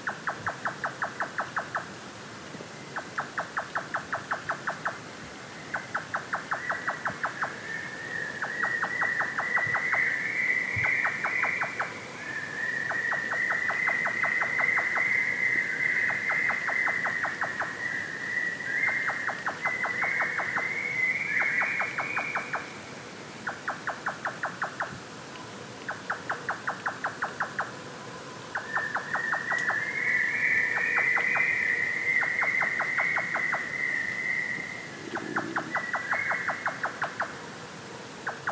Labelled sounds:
Grey Nightjar (Caprimulgus jotaka)
- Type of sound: song